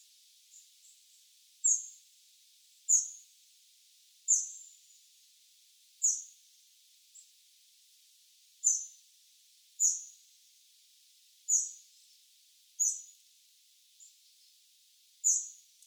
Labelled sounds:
Eurasian Wren (Troglodytes troglodytes)
- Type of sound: begging call